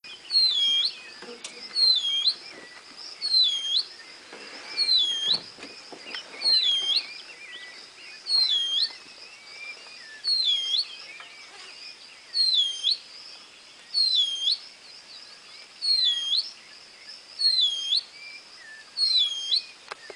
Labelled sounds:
Band-winged Nightjar (Systellura longirostris)
- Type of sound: song
- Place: Praia Grande, Santa Catarina, Brazil
- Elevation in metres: 800
- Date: 2011-11-29 04:32